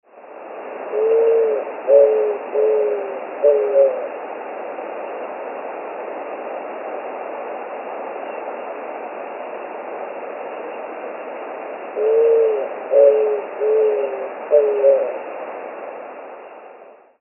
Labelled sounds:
Eared Dove (Zenaida auriculata)
- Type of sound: song
- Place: PN Lago Puelo, Chubut, Argentina